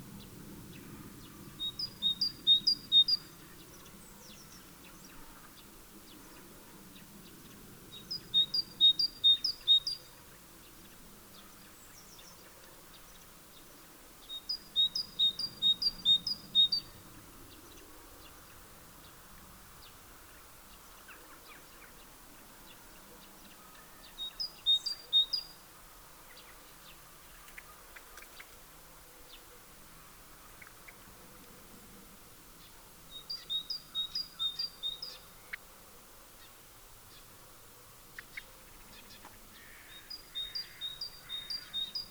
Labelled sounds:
Great Tit (Parus major)
- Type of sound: song